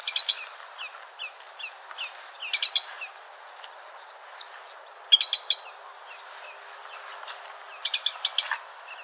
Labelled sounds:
Virginia Rail (Rallus limicola)
- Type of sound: call
- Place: Kai Tai Lagoon, Port Townsend, Jefferson County, Washington, United States
- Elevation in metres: 0
- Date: 2020-08-18 07:30